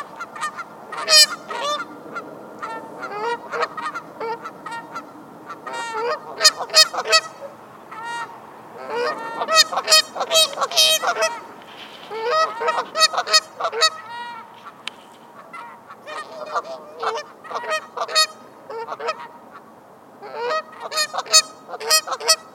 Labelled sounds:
Canada Goose (Branta canadensis)
- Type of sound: call